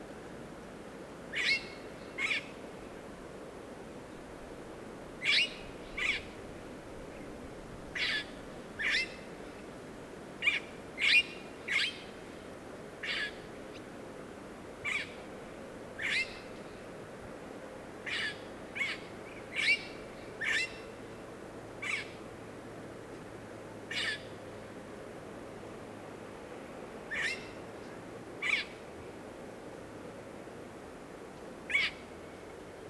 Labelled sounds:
Splendid Starling (Lamprotornis splendidus)
- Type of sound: call
- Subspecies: chrysonotis
- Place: Dankelekele, Guinea
- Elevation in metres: 10
- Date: 2022-03-27 18:00